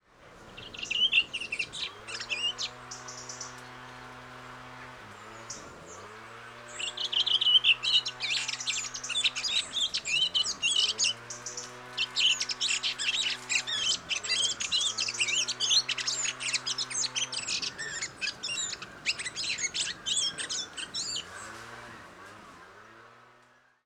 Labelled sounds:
Redwing (Turdus iliacus)
- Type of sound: subsong
- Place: Cannon Hall, Barnsley, South Yorkshire, England, United Kingdom
- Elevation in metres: 100
- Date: 2023-11-10 09:14